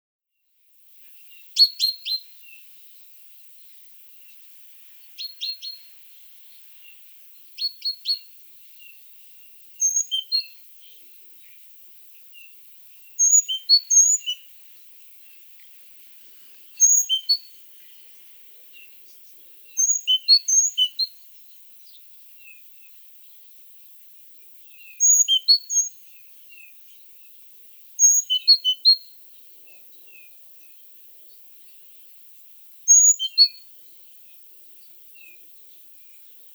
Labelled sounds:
Great Tit (Parus major)
- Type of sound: call
- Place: Ringsaker, Hedmark, Norway
- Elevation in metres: 650
- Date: 2014-02-11 14:30